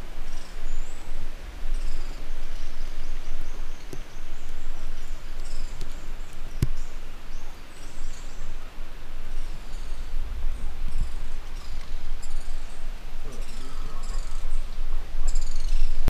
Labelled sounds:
Sulawesi Pygmy Woodpecker (Yungipicus temminckii)
- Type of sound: call